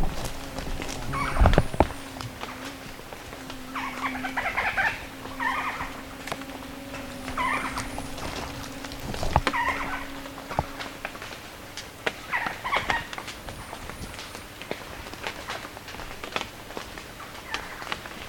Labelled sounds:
Crested Quetzal (Pharomachrus antisianus)